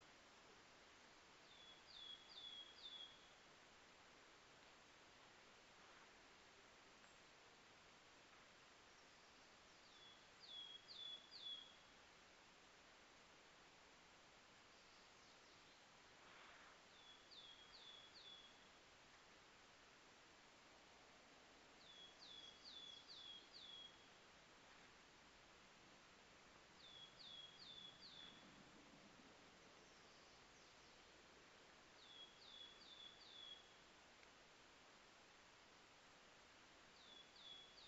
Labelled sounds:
Willow Tit (Poecile montanus)
- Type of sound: song
- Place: Russian Federation Gornomariyskiy rayon, Mari El Republic, Russian Federation
- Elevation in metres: 100
- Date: 2013-04-11 06:00